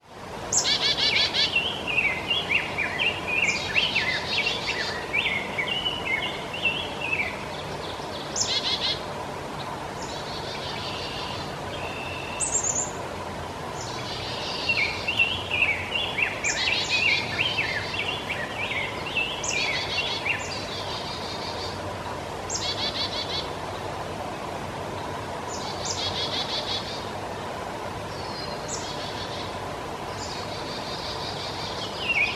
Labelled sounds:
Rose-breasted Grosbeak (Pheucticus ludovicianus)
- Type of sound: song
- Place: State Game Lands 139, Quakertown Swamp, Bucks County, Pennsylvania, United States
- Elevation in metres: 160
- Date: 2016-05-21 15:00